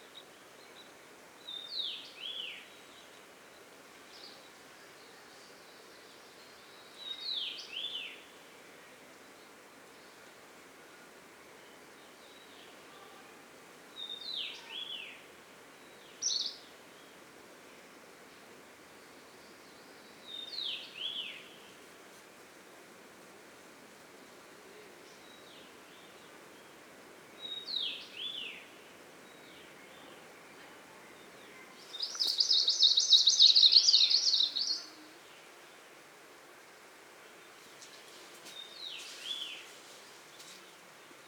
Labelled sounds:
Two-barred Warbler (Phylloscopus plumbeitarsus)
- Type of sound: song